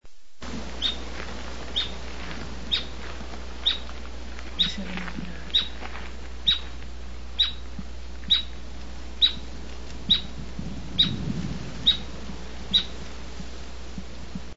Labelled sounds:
Brasilia Tapaculo (Scytalopus novacapitalis)
- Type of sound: song
- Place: Brazil Serra da Canastra, Minas Gerais, Brazil